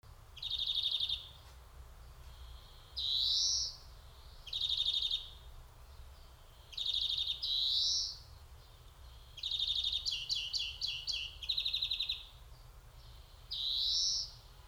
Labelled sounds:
European Greenfinch (Chloris chloris)
- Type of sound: song
- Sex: male
- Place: Córdoba, Córdoba, Andalucía, Spain
- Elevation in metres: 110
- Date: 2018-04-01